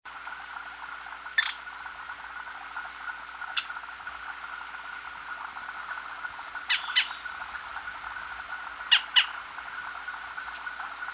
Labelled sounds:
Pinto's Spinetail (Synallaxis infuscata)
- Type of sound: call, song
- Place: Serra do Ouro, Estação Ecológica de Murici, Murici, Alagoas, Brazil
- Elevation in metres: 480
- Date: 2002-10-06 7:50
- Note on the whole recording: DCB 424-2